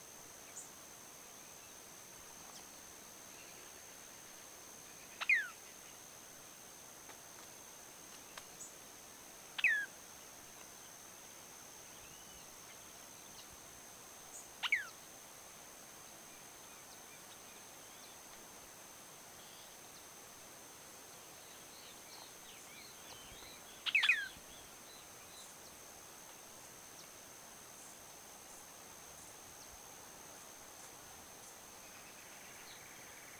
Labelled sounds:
Large Elaenia (Elaenia spectabilis)
- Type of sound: call